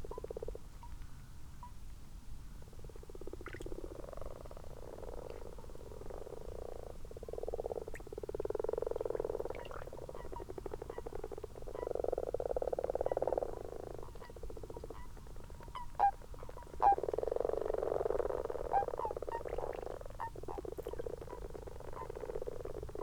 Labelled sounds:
Common Frog (Rana temporaria)
- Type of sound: advertisement call